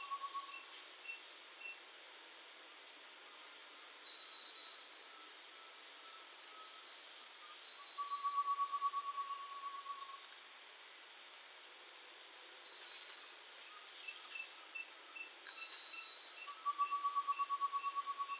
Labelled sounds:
Amazonian Pygmy Owl (Glaucidium hardyi)
- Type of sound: song